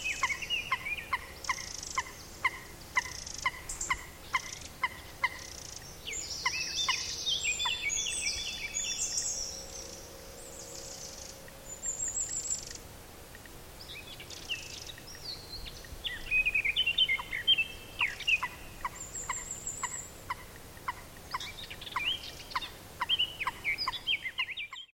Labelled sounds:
Eurasian Coot (Fulica atra)
- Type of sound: call